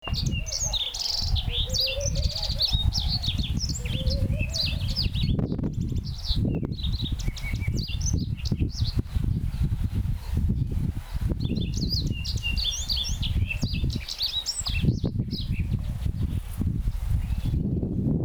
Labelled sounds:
Yellow Canary (Crithagra flaviventris)
- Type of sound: song
- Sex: male
- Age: adult
- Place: Fleurdal, Bloemfontein, Free State, South Africa
- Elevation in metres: 1400
- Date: 2022-10-15 06:30